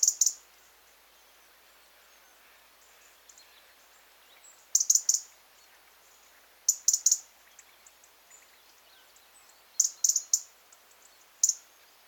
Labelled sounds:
European Robin (Erithacus rubecula)
- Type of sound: call